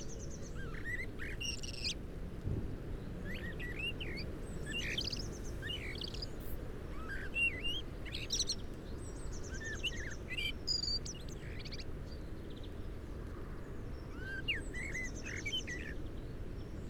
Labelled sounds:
Common Blackbird (Turdus merula)
- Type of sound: song